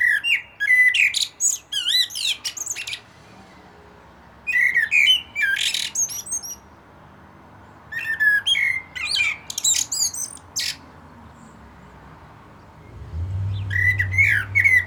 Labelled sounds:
Common Blackbird (Turdus merula)
- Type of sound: song